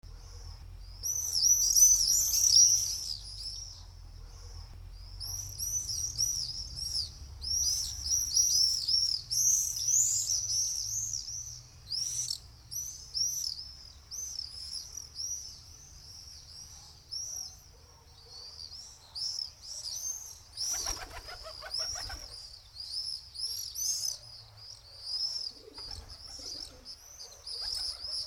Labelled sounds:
Common Swift (Apus apus)
- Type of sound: flight call
- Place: linares de la sierra, huelva, andalucía, Spain
- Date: 2017-05-01
- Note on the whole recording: Colonia ubicada en un pequeño pueblo de la sierra entre bosques. En las zonas bajas de Andalucía el vencejo pálido, Apus Pallidus, es la especie más usual aunque también se puede encontrar el común, pero en los pueblos de la sierra de Huelva las colonias casi son exclusivamente de esta última especie